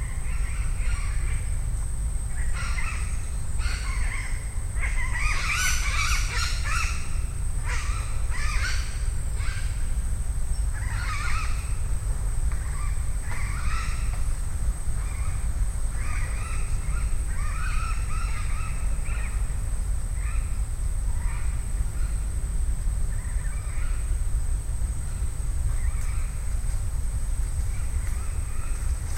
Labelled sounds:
Red-bellied Macaw (Orthopsittaca manilatus)
- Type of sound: flight call